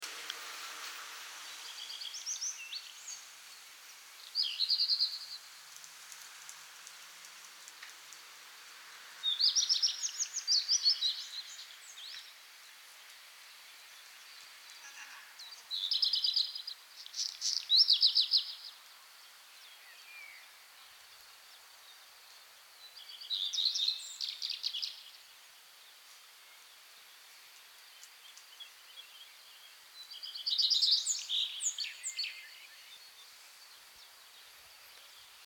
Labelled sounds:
Common Redstart (Phoenicurus phoenicurus)
- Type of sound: imitation, song
- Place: Gemeinde Schlins (near Schlins), Feldkirch, Vorarlberg, Austria
- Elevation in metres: 500
- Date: 2019-05-09 09:00
- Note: mixed singer imitating Black Redstart